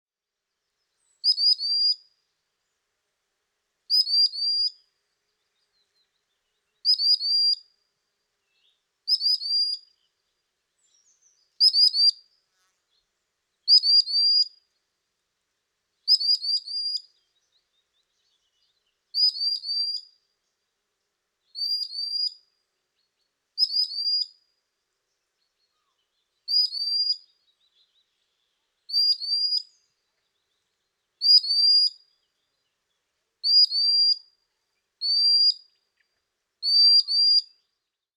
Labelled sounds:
Common Sandpiper (Actitis hypoleucos)
- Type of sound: call
- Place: Hornö, Mörkö, Södermanland, Sweden
- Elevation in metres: 10
- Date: 2023-07-09 09:14
- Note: SNR: 60 dB(ISO/ITU) Recorded: Area and habitat: Wet grass area as an extension to a reed belt, bordering a bay. Observations: A Common Sandpiper calls standing on the ground Weather conditions: Partly cloudy. Temperature: 25°C/77 °F. No wind. Sound classification and description: Cramp, S. (ed.) (1983) The Birds of the Western Palearctic, Volume 3: Waders to Gulls. Oxford University Press, Oxford. Other discernible species: